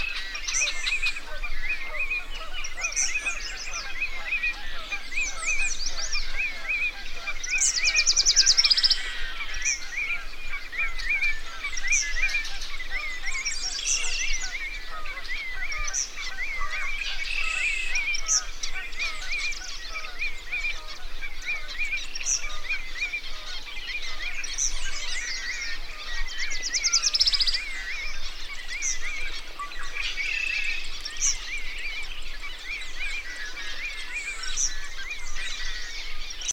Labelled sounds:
Willet (Tringa semipalmata)